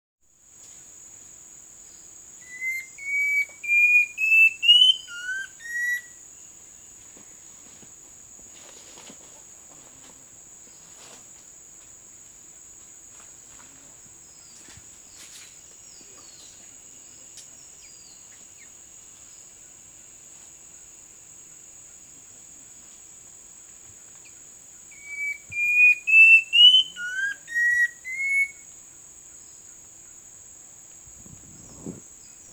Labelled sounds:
Sooty-capped Babbler (Malacopteron affine)
- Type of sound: song
- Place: Bukit Batu Wildlife Reserve, Indonesia
- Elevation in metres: 22
- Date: 2011-10-18 7:13